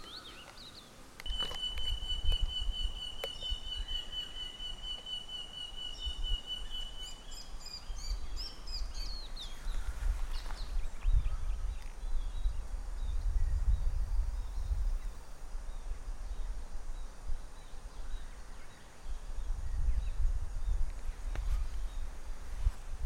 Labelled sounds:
Common Cicadabird (Edolisoma tenuirostre)
- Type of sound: call